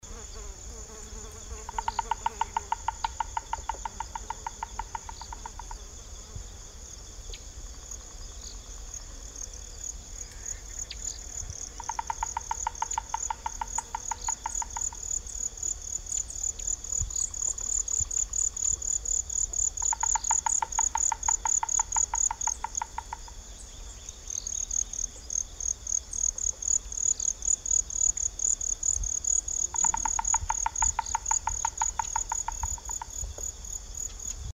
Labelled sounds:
Bearded Woodpecker (Chloropicus namaquus)
- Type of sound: drumming
- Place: Kinjila, Angola
- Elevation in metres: 1100
- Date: 2019-09-22 10:00